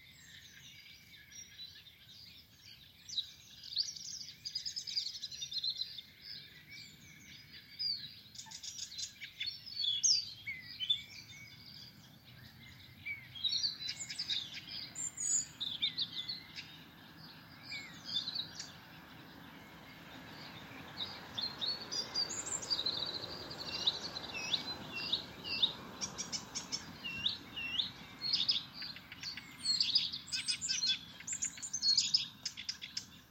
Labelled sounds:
Blyth's Reed Warbler (Acrocephalus dumetorum)
- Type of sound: song